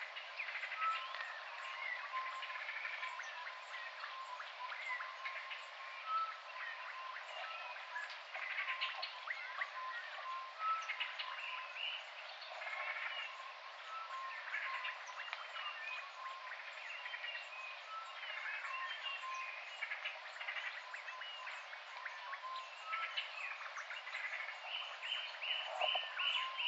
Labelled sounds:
Forest Batis (Batis mixta)